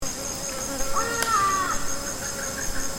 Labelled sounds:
Hadada Ibis (Bostrychia hagedash)
- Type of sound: flight call, song
- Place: Lobeke National park, in the trail to Gran savanna, Cameroon
- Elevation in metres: 440
- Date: 2019-03-14 10:00
- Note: Same male as XC489848. But two minutes later, flying in the opposite direction